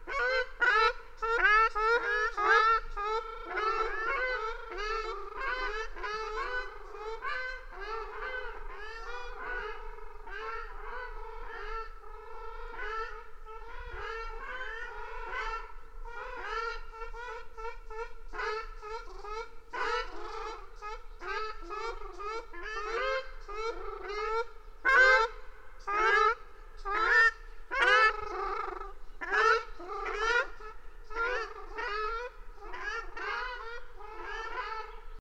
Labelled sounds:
Ruddy Shelduck (Tadorna ferruginea)
- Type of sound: advertising call